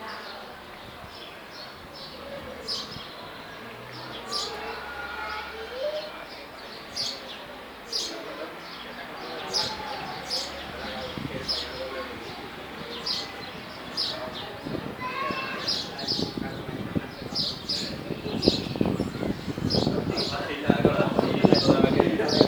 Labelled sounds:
House Sparrow (Passer domesticus)
- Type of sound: call